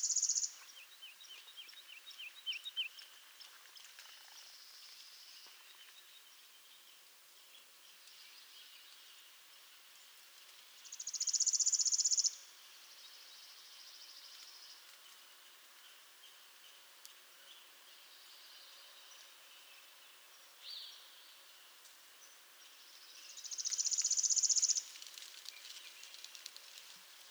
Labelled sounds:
Palm Warbler (Setophaga palmarum)
- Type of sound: song